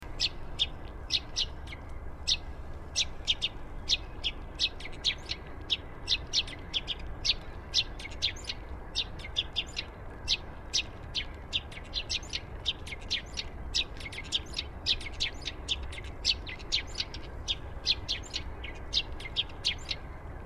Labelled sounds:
Eurasian Tree Sparrow (Passer montanus)
- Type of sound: song
- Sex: male
- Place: Jeżyce, Poznań, Wielkopolskie Voivodeship, Poland
- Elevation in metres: 90
- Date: 2014-03-04 07:00